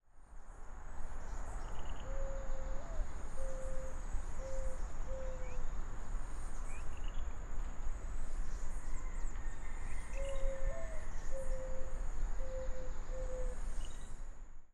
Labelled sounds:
Zenaida Dove (Zenaida aurita)
- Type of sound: song
- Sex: male
- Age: adult
- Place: Le Gosier, Canton du Gosier, Grande-Terre, France
- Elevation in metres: 40
- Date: 2023-03-22 09:00